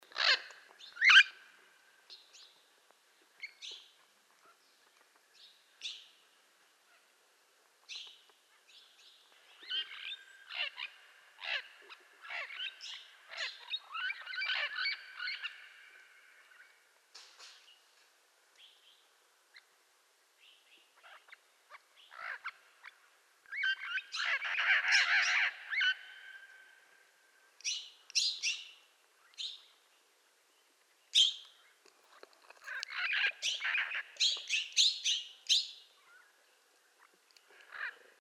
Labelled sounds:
Lilac-crowned Amazon (Amazona finschi)
- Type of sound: call
- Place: Rancho Santa Barbara, Sonora, Mexico
- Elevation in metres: 1200
- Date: 2018-05-13 07:20